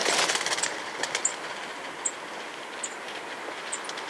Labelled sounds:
Song Thrush (Turdus philomelos)
- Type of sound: flight call
- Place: Ersa, Haute-Corse, Corsica, France
- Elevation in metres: 0
- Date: 2019-04-14 07:00